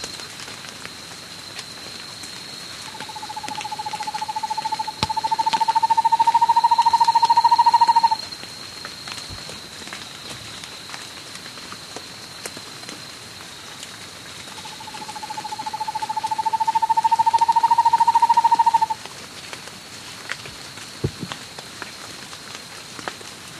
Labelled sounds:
Buff-fronted Owl (Aegolius harrisii)
- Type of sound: song